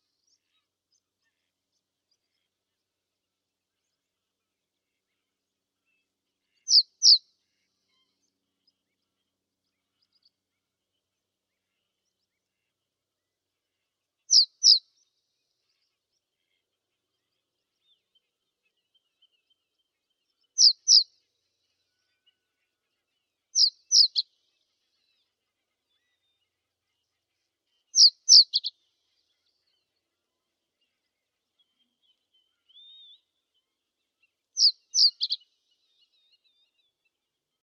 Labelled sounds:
Common Reed Bunting (Emberiza schoeniclus)
- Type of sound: song